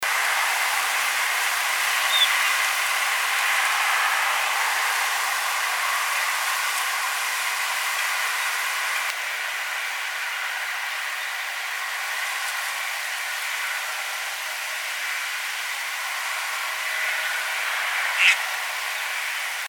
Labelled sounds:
Hawaiian Duck (Anas wyvilliana)
- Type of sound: call, song
- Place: Kahuku, Honolulu County, Hawaii, United States
- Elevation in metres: 0
- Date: 2015-04-02 15:30
- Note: Natural neck-arch whistle display from a male that had some Mallard characters (greenish bill, paler cheek and a hint of green iridescence on the supercilium), and a female quack. In roadside shrimp ponds (hence the traffic noise)